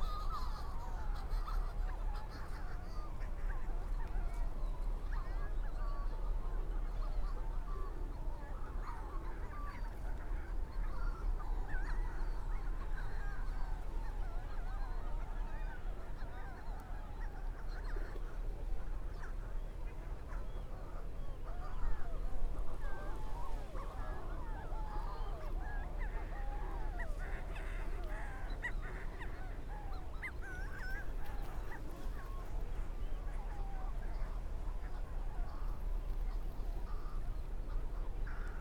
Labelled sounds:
Manx Shearwater (Puffinus puffinus)
- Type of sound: call